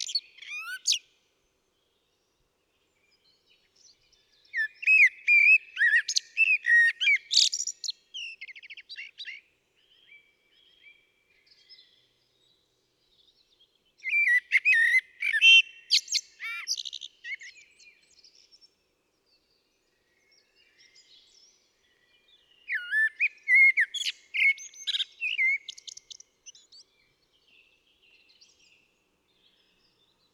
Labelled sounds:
Common Blackbird (Turdus merula)
- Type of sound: song